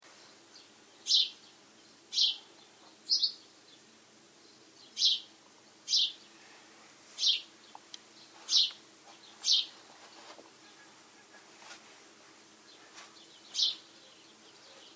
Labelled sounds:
House Sparrow (Passer domesticus)
- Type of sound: song
- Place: island Schiermonnikoog, Netherlands
- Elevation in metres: 0
- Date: 2012-03-15